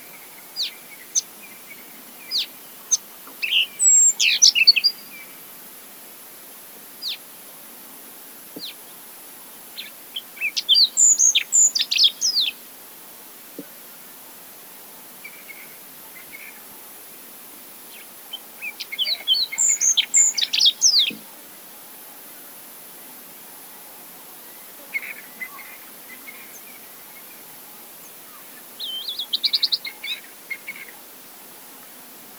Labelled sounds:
Sabota Lark (Calendulauda sabota)
- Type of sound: song